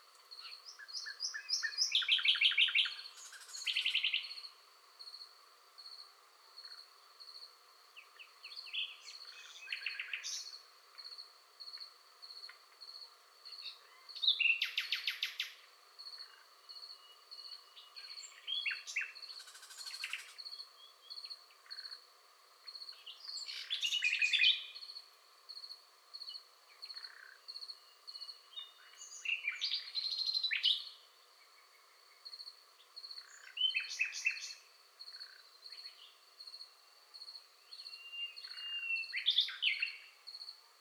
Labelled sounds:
Common Nightingale (Luscinia megarhynchos)